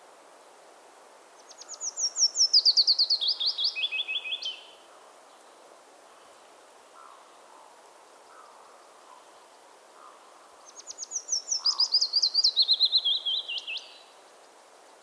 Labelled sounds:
Willow Warbler (Phylloscopus trochilus)
- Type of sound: song
- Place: Kuusamo, Koillismaa, Northern Ostrobothnia, Finland
- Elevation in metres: 260
- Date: 2019-05-23 13:30
- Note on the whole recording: ME66 + H5. +10dB, HP Filter 1000Hz -6dB